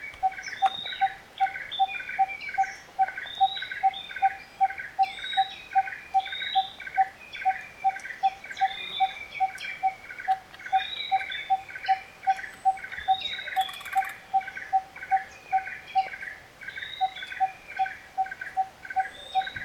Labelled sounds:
Coppersmith Barbet (Psilopogon haemacephalus)
- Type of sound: song
- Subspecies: indicus
- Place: Kaeng Krachan National Park, Thailand
- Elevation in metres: 360
- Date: 2022-01-30 11:00